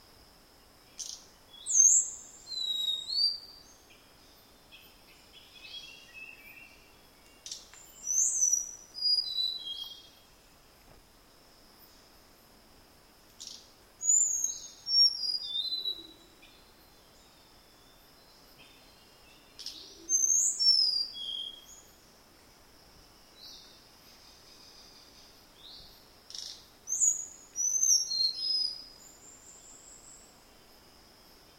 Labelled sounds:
White-throated Jungle Flycatcher (Vauriella albigularis)
- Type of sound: song